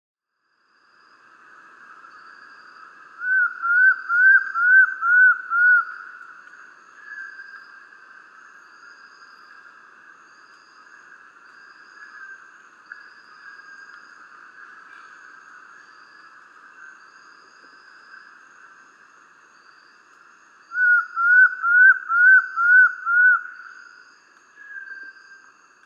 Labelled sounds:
Fasciated Antshrike (Cymbilaimus lineatus)
- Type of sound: song
- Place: Brownsberg, Brokopondo, Suriname
- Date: 2014-03-20 08:30